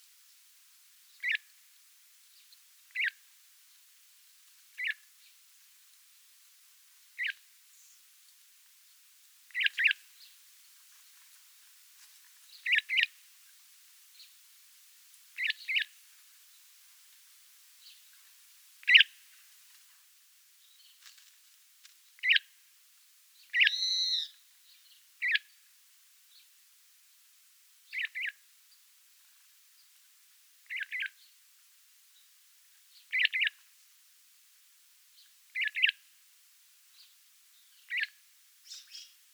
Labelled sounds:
Crissal Thrasher (Toxostoma crissale)
- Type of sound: call